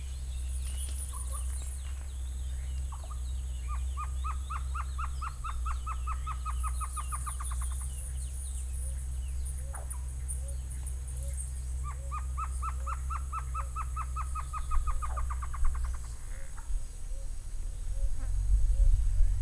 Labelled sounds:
Great Antshrike (Taraba major)
- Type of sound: song